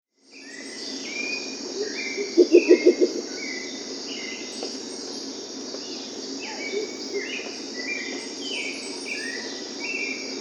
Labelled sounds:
Spectacled Owl (Pulsatrix perspicillata)
- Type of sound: song
- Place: Esquinas lodge, Piedras Blancas NP, Puntarenas, Costa Rica
- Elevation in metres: 100
- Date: 2010-03-20 05:15
- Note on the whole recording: (Background: Crested Guan, Blue-crowned Motmot, Clay-coloured Thrush)